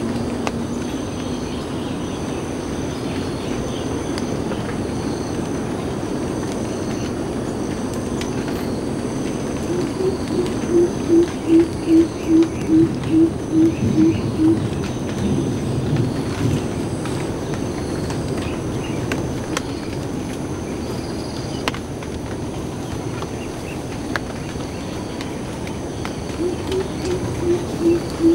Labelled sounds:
Greater Coucal (Centropus sinensis)
- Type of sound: call